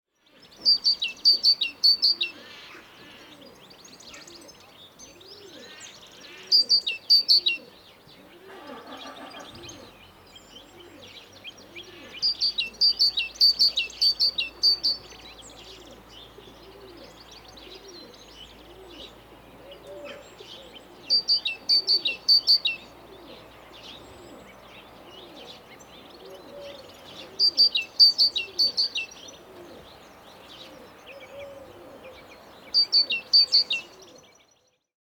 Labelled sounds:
Great Tit (Parus major)
- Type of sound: song
- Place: Cordes-sur-Ciel, Tarn, Occitanie, France
- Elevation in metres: 280
- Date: 2023-03-19 09:45